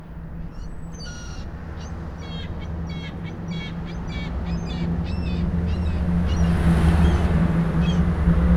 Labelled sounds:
Common Gull (Larus canus)
- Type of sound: call
- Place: Nago-torbole, Provincia di Trento, Trentino-Alto Adige, Italy
- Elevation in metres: 70
- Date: 2017-12-15 14:50